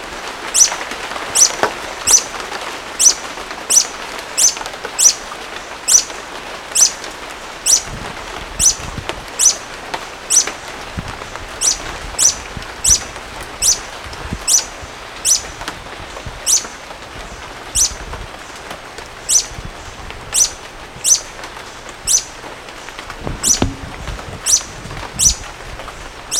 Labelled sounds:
Long-billed Hermit (Phaethornis longirostris)